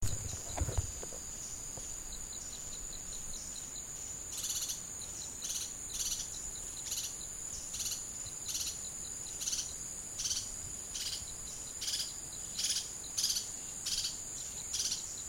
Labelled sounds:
Chestnut-backed Antbird (Poliocrania exsul)
- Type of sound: call
- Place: Peñalosa (Lloró), Chocó, Colombia
- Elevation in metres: 60
- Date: 2014-12-16 14:36
- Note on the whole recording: Sound characteristics: although I specified that the number of notes is 4-6 and it was not variable, this is just an average, in general (and it is clearly shown on the sonogram) the singing consist on groups of 4 notes with intervals of <1s between note groups. But the first group of notes has 7 notes, representing the only variation in the whole recording